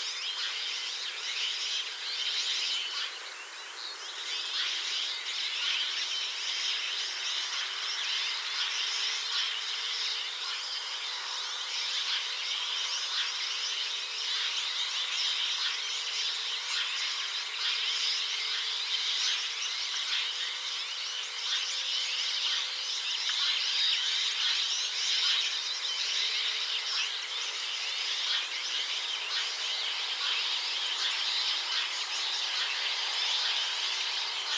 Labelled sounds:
Twite (Linaria flavirostris)